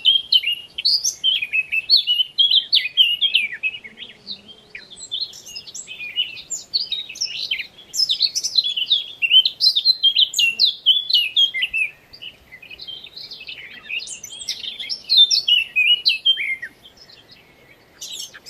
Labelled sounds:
Eurasian Blackcap (Sylvia atricapilla)
- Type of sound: song